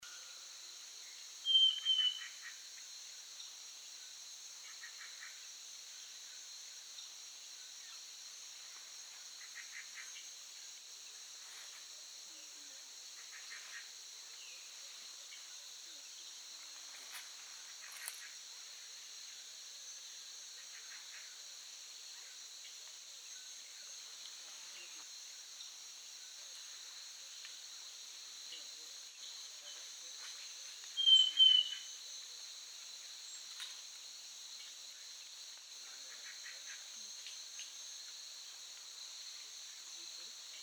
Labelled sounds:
Green Hylia (Hylia prasina)
- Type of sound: song
- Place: Kirimia, Semuliki National Park, Bundibugyo, Western Region, Uganda
- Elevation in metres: 700
- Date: 2015-03-09 08:57